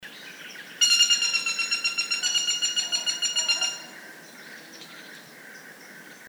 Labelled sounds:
Greater Flameback (Chrysocolaptes guttacristatus)
- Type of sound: flight call
- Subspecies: guttacristatus
- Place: Cát Tiên National Park, Tân Phú, Dong Nai, Vietnam
- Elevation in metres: 140
- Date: 2014-03-15 08:28